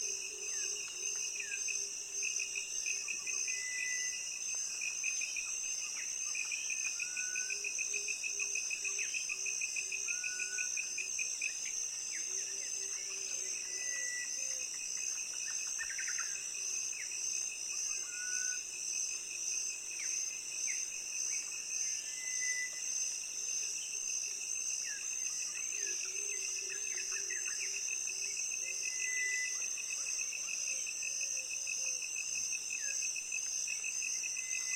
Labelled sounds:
Brown Illadopsis (Illadopsis fulvescens)
- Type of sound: song
- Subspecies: gularis
- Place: Parc National de la Forêt de Taï, Ivory Coast
- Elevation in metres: 130
- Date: 2017-01-16 06:30